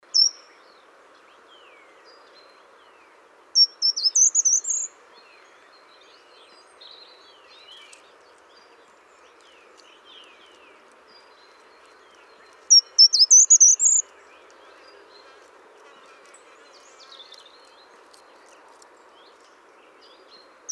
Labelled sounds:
Short-toed Treecreeper (Certhia brachydactyla)
- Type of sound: call, song
- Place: Torrent del Castell, PN.Montserrat, Spain
- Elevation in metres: 440
- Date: 2015-03-10 11:57